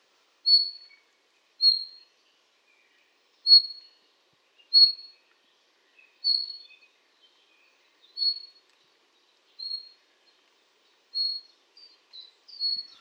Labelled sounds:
Thrush Nightingale (Luscinia luscinia)
- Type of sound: call, flight call
- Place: Tähtvere Parish, Tartu maakond, Estonia
- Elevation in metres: 30
- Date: 2020-07-04 22:00